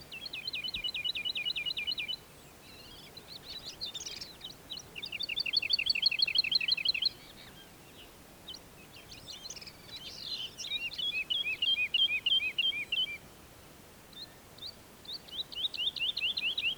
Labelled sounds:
Woodlark (Lullula arborea)
- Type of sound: song